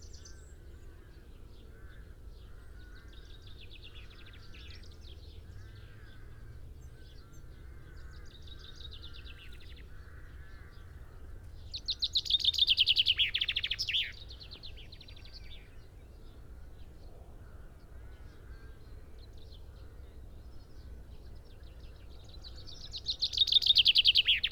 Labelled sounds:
Common Chaffinch (Fringilla coelebs)
- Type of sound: song